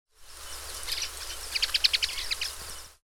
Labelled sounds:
Common Linnet (Linaria cannabina)
- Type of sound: flight call
- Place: Partnership J.P. Baelde and B.C.M. Baelde-Hessels (near Werkendam), Werkendam, Noord-Brabant, Netherlands
- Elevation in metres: 0
- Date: 2020-05-30 06:30
- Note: on the camping